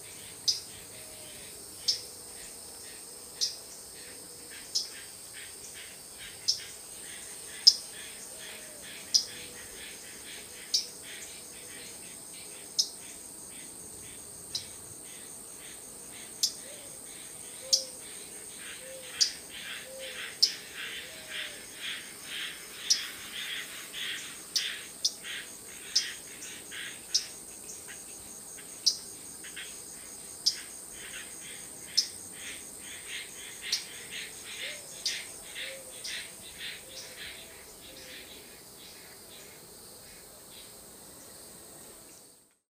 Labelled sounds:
Louisiana Waterthrush (Parkesia motacilla)
- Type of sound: call